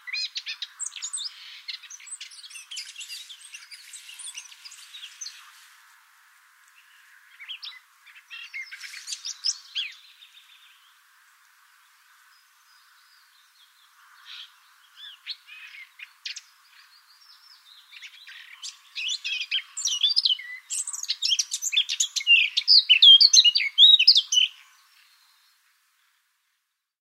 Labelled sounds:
Eurasian Blackcap (Sylvia atricapilla)
- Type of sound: song